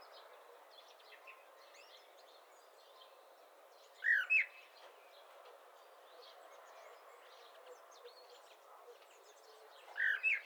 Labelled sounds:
Common Blackbird (Turdus merula)
- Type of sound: song